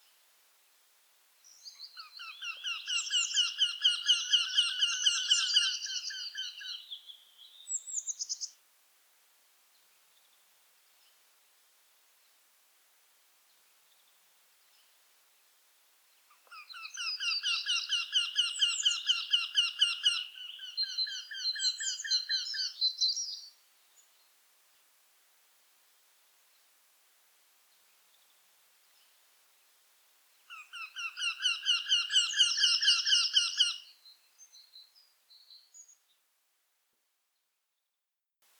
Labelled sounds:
Eurasian Wryneck (Jynx torquilla)